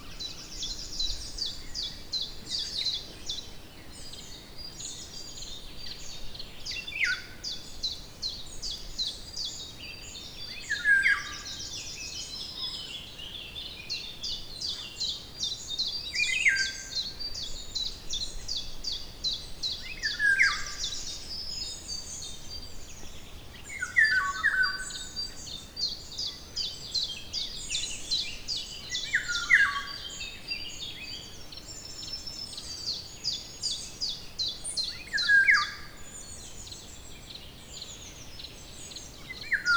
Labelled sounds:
Eurasian Golden Oriole (Oriolus oriolus)
- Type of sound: song